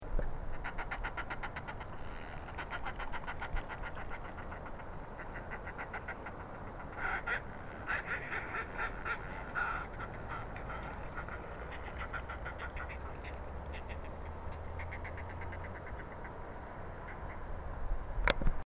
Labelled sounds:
Northern Fulmar (Fulmarus glacialis)
- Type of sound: call
- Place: Sumburgh Airport (near Virkie), Shetland Islands, Scotland, United Kingdom
- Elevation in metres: 0
- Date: 2019-12-16 14:00
- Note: Calls from small group of birds bathing